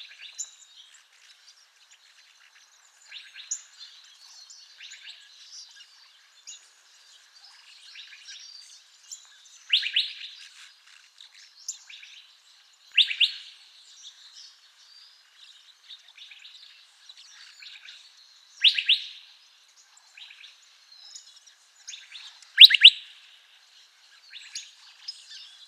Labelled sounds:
Curve-billed Thrasher (Toxostoma curvirostre)
- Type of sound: call